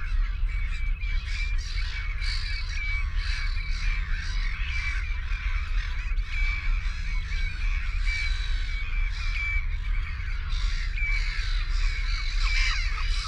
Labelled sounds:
Black-headed Gull (Chroicocephalus ridibundus)
- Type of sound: call